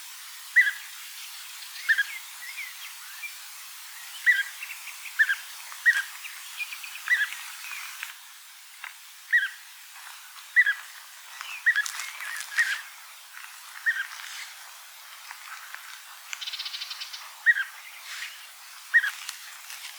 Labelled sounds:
European Bee-eater (Merops apiaster)
- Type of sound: call